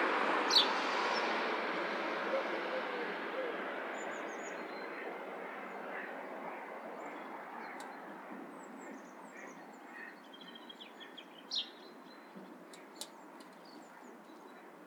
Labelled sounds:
House Sparrow (Passer domesticus)
- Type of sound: call